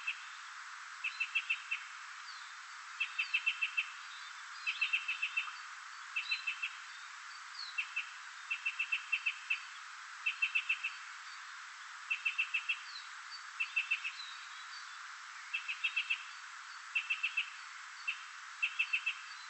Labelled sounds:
Red Crossbill (Loxia curvirostra)
- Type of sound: call